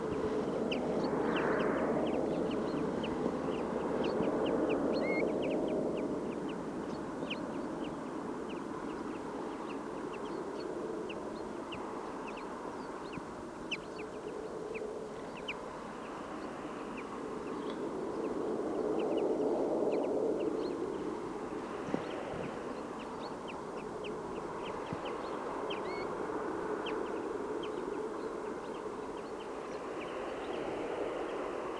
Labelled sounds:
European Golden Plover (Pluvialis apricaria)
- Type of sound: flight call
- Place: Armorique Natural Regional Park (near Ouessant), Finistère, Bretagne, France
- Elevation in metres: 30
- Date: 2018-10-30 09:00